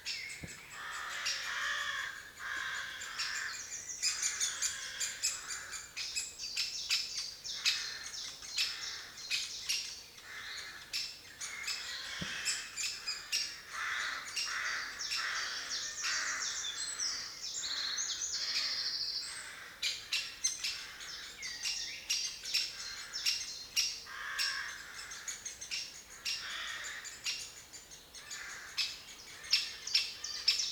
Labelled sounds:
Great Spotted Woodpecker (Dendrocopos major)